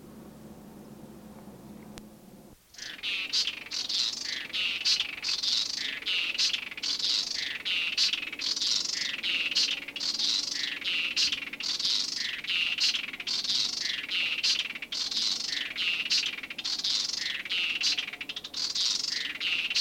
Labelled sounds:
Apolinar's Wren (Cistothorus apolinari)
- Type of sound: duet